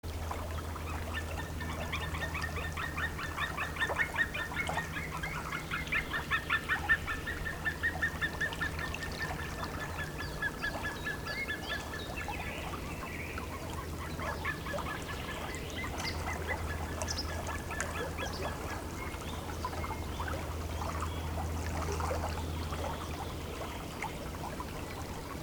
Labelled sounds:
White-tailed Eagle (Haliaeetus albicilla)
- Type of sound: flight call
- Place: Kilemarskiy rayon, Respublika Mariy El, Russian Federation
- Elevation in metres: 90
- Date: 2017-04-29 11:00